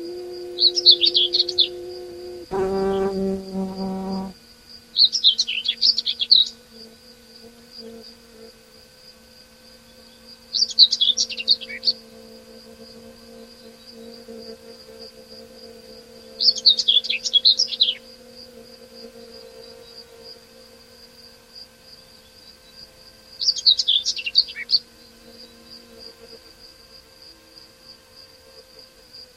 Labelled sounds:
Common Whitethroat (Curruca communis)
- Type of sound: song